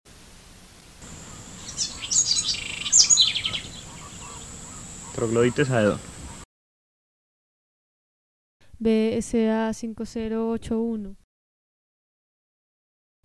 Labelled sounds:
House Wren (Troglodytes aedon)
- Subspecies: aedon
- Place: Isla de Tierra Bomba, Colombia
- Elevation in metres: 100
- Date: 1996-01-08